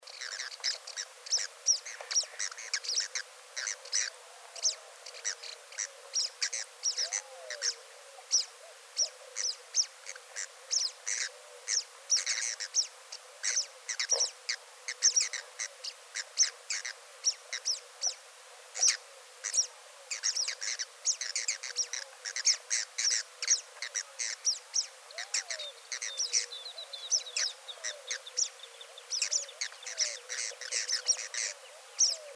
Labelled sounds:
Pale-breasted Spinetail (Synallaxis albescens)
- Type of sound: call
- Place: rio javaés e arredores, Lagoa da Confusão, Tocantins, Brazil
- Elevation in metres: 180
- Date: 2017-07-10 07:30